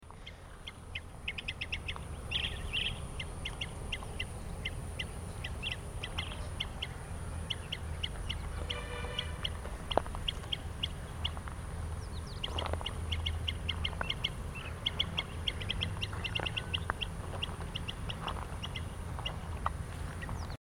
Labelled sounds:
Blue-tailed Bee-eater (Merops philippinus)
- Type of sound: call
- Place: Manipal, India
- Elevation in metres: 117
- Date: 2011-12-04 09:00